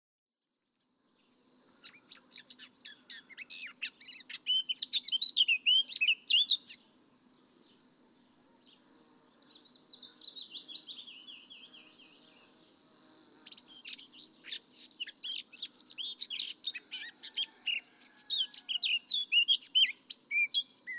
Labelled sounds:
Eurasian Blackcap (Sylvia atricapilla)
- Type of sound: song
- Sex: male
- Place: Bokiny, Podlaskie Voivodeship, Poland
- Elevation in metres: 120
- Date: 2017-04-30 17:30
- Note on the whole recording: habitat: village, trees in a river valley